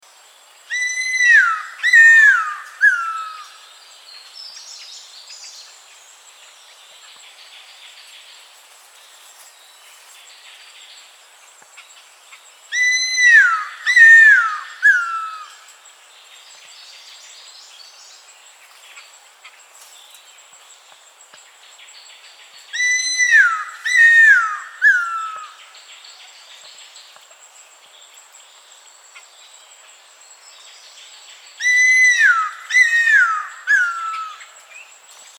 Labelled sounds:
Cuckoo Roller (Leptosomus discolor)
- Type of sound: song
- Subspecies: discolor
- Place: Ankarafantsika Nature Reserve, plateau, Madagascar
- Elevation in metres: 150
- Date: 2012-10-19